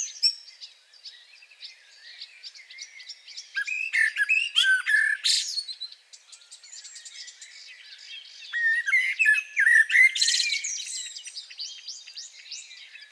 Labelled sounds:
Common Blackbird (Turdus merula)
- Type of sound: song